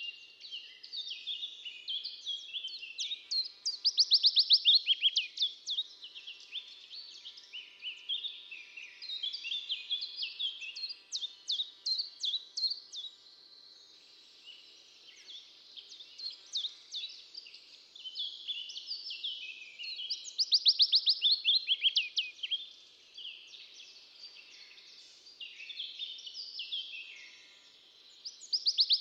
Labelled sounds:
Willow Warbler (Phylloscopus trochilus)